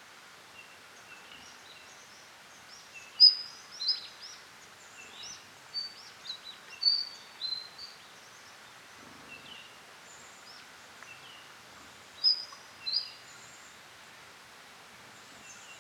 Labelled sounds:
Rufous-gorgeted Flycatcher (Ficedula strophiata)
- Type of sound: song